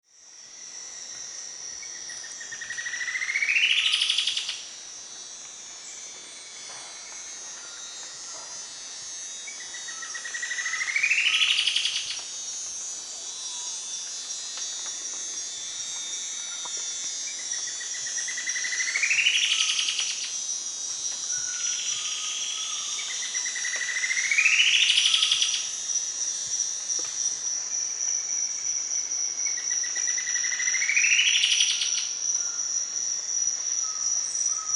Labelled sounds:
Striped Woodcreeper (Xiphorhynchus obsoletus)
- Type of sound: song
- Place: Mana, Sainte-Anne river, French Guiana
- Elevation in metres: 2
- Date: 2011-04-26